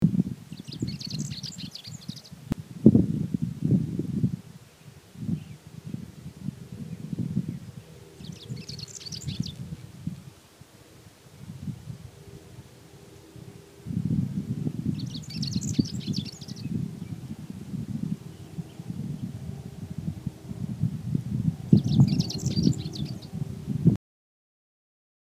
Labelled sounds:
Rufous-crowned Sparrow (Aimophila ruficeps)
- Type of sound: song
- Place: Poway, San Diego County, California, United States
- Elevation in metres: 303
- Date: 2015-03-08 12:05
- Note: 2 phrases were trimmed out as the sound of the wind made the recording difficult to listen to. However, the average time between the phrases (6-7s) has been respected Chaparral Bird on the ground on perched on the lower branches of small bushes